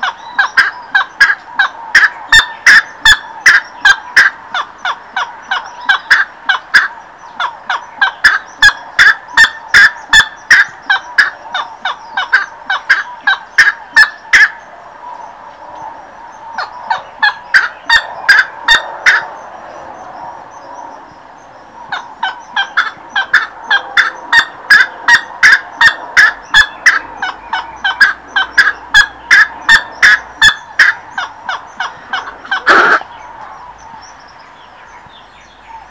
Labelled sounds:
Grey-cowled Wood Rail (Aramides cajaneus)
- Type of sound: aberrant